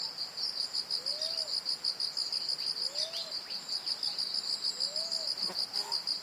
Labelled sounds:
Little Cuckoo-Dove (Macropygia ruficeps)
- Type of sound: call
- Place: Mount Wasbila, Pantar Island, Indonesia
- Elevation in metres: 400
- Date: 2009-12-11 08:00
- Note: See: Trainor, C. R., Verbelen, P, and Johnstone, R. E. (2012). The avifauna of Alor and Pantar, Lesser Sundas, Indonesia. Forktail – Journal of Asian Ornithology 28: 53-68